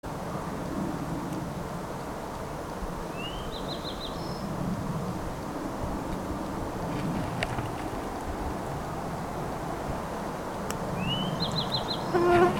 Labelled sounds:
Yellow-browed Bunting (Emberiza chrysophrys)
- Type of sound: song
- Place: Yakutsk, Gorod Yakutsk, Sakha Republic, Russian Federation
- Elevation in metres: 200
- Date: 2021-06-02 15:30